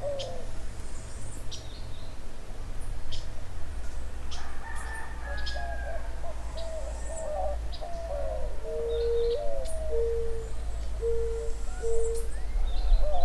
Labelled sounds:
Zenaida Dove (Zenaida aurita)
- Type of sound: song